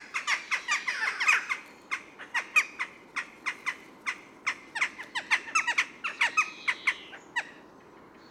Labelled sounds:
Western Jackdaw (Coloeus monedula)
- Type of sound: call
- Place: Baggböle, Umeå, Västerbottens län, Sweden
- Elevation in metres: 10
- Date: 2018-04-16 07:00